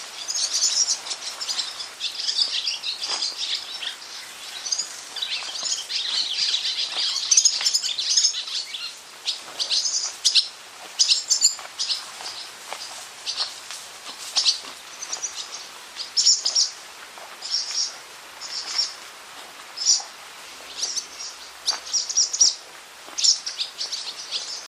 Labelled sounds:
Barn Swallow (Hirundo rustica)
- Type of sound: song
- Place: Pléhédel, Côtes-d'Armor, Bretagne, France
- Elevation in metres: 90
- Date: 2020-08-20 13:00
- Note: The birds are gathered on the wires. In the background, we can hear the cows grazing